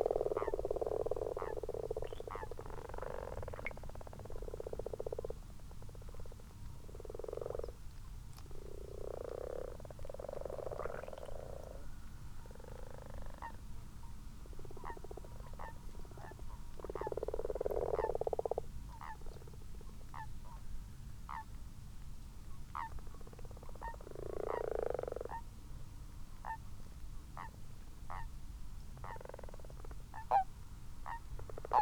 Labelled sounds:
Common Frog (Rana temporaria)
- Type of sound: advertisement call